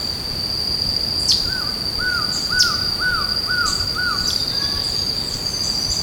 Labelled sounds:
Black-throated Trogon (Trogon rufus)
- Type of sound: song
- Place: PP Urugua-i, Misiones, Argentina
- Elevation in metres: 320
- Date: 2019-04-02 08:00